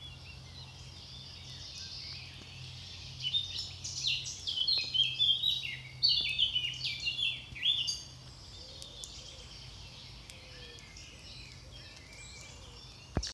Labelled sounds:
Eurasian Blackcap (Sylvia atricapilla)